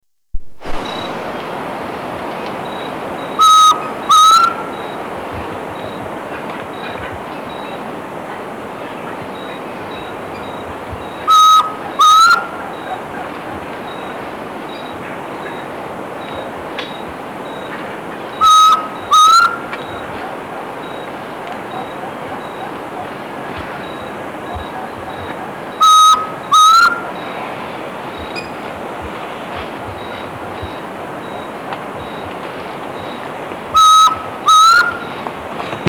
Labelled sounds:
White-throated Antpitta (Grallaria albigula)
- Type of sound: song
- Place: Rocotal, Manu Road, Cusco, Peru
- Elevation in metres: 1900